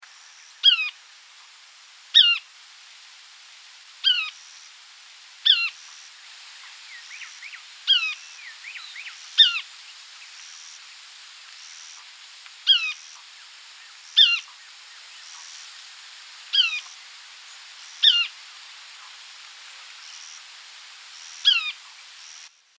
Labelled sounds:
White-lored Spinetail (Synallaxis albilora)
- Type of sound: song
- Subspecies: simoni
- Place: Praia Aldeia São João, Sandolândia, Tocantins, Brazil
- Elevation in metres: 200
- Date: 2018-10-27 10:00